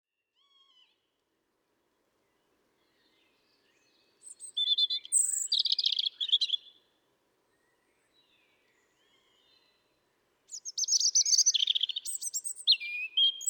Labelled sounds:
European Robin (Erithacus rubecula)
- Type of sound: song
- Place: Geel, Antwerpen, Vlaanderen, Belgium
- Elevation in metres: 20
- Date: 2022-03-13 06:05